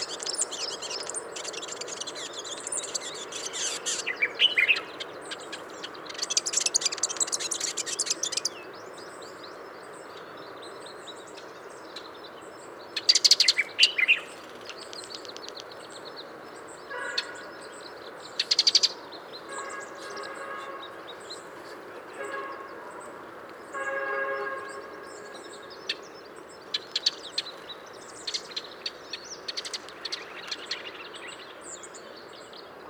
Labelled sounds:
Tacazze Sunbird (Nectarinia tacazze)